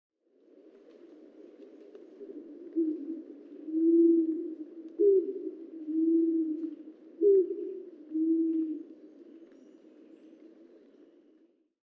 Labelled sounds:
Scaled Pigeon (Patagioenas speciosa)